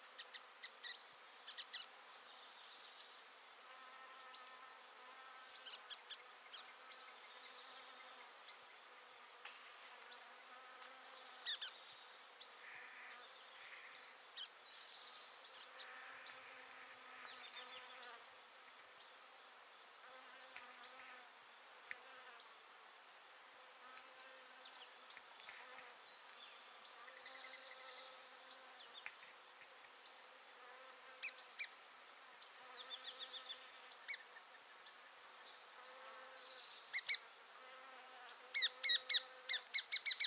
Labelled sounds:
Rufous-crowned Sparrow (Aimophila ruficeps)
- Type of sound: call